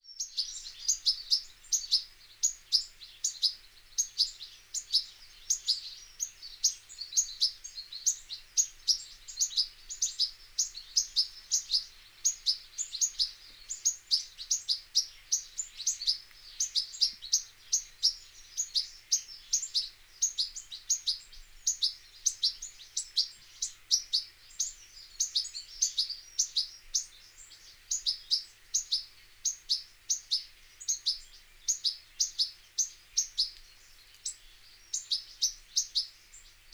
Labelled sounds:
European Goldfinch (Carduelis carduelis)
- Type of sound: begging call
- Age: juvenile
- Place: St Davids, Pembrokeshire, Wales, United Kingdom
- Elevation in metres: 0
- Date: 2022-06-16 08:00